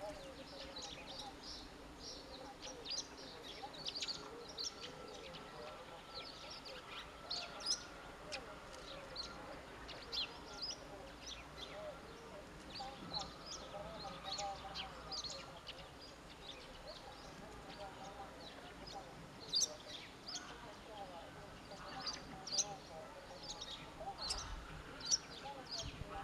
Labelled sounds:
Eurasian Tree Sparrow (Passer montanus)